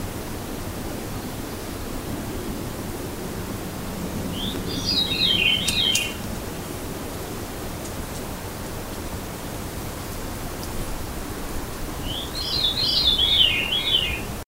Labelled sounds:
Veery (Catharus fuscescens)
- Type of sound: song